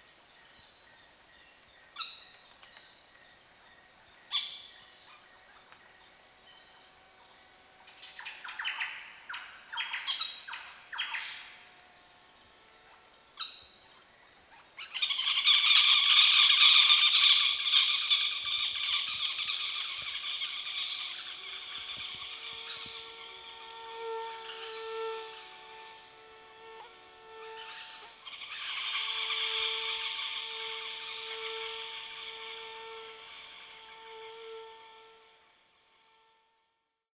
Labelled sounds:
Ochre-marked Parakeet (Pyrrhura cruentata)